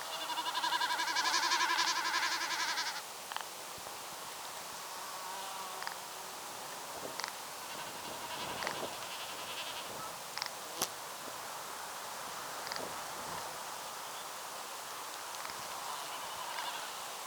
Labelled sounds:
Rock Ptarmigan (Lagopus muta)
- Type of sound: call